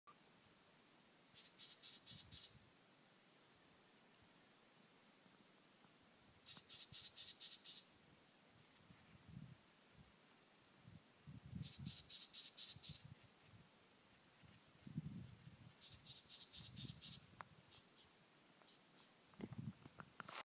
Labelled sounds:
Black-tailed Gnatcatcher (Polioptila melanura)
- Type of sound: call
- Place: Ventana Canyon, Pima County, Arizona, United States
- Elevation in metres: 1100
- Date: 2015-12-13 09:30